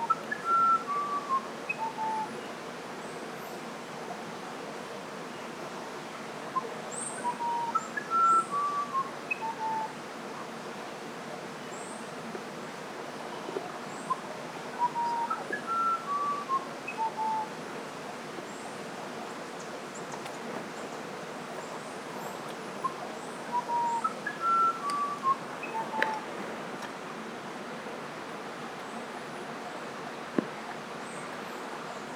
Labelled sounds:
Musician Wren (Cyphorhinus arada)